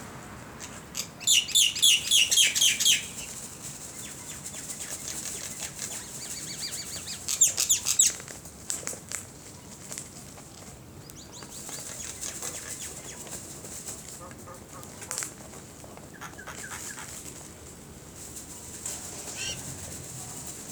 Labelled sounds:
Australian White Ibis (Threskiornis molucca)
- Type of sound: call